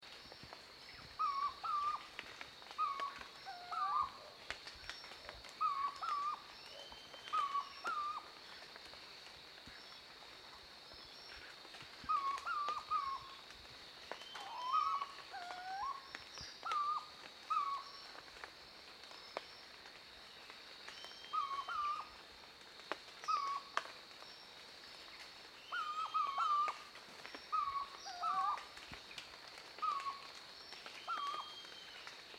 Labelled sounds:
Purple-throated Fruitcrow (Querula purpurata)
- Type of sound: song
- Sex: female, male
- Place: Parauapebas, State of Pará, Brazil
- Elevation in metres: 200
- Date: 2019-09-24 06:30